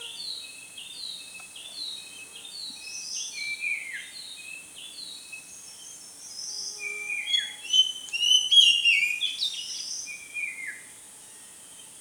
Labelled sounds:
Blue-black Grosbeak (Cyanoloxia cyanoides)
- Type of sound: song